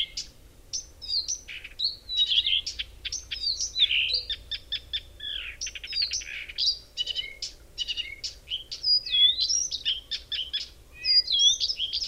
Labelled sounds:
Blyth's Reed Warbler (Acrocephalus dumetorum)